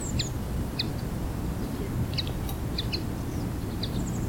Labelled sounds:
Common Linnet (Linaria cannabina)
- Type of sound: flight call
- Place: Tessenderlo, Limburg, Vlaanderen, Belgium
- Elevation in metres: 30
- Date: 2017-10-14